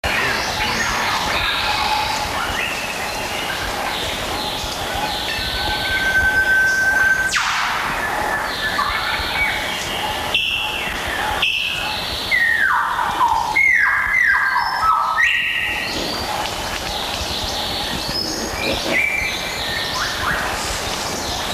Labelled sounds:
Albert's Lyrebird (Menura alberti)
- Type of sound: song
- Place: Lamington National Park (near O'reilly), Queensland, Australia
- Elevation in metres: 900
- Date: 1989-10-10 10:00